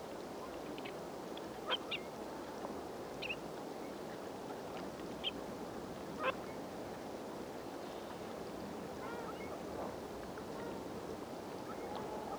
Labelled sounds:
Spotted Redshank (Tringa erythropus)
- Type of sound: nocturnal flight call, short calls
- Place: Ögiy, Ulziit, Arkhangai, Mongolia
- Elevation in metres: 1300
- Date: 2022-09-09 06:00